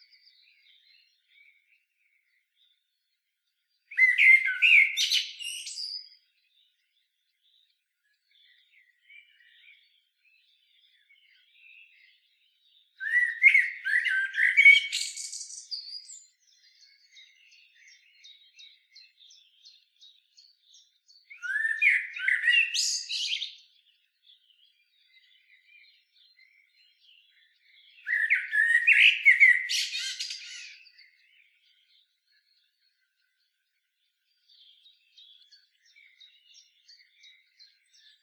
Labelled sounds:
Common Blackbird (Turdus merula)
- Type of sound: song